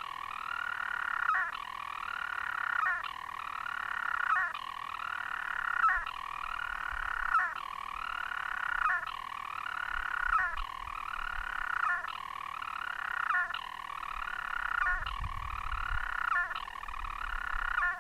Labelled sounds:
European Storm Petrel (Hydrobates pelagicus)
- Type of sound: song